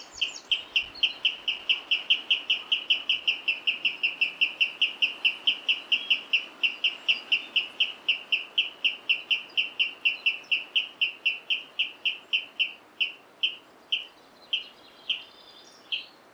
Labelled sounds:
Water Rail (Rallus aquaticus)
- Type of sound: alarm call, call
- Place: Westbroek, De Bilt, Utrecht, Netherlands
- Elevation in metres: 0
- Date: 2023-04-13 14:13